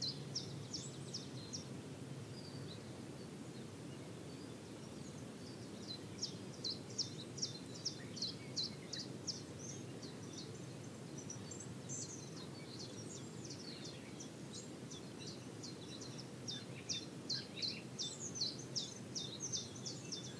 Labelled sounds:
Song Thrush (Turdus philomelos)
- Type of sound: song
- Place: augsburg-siebentischwald-ehem. behringer hof, Germany
- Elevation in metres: 500
- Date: 2017-03-28 10:30
- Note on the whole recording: "..& subsong" -- in mixed forest -sound was trapped ..habi: behWESatMOOS-SITTA1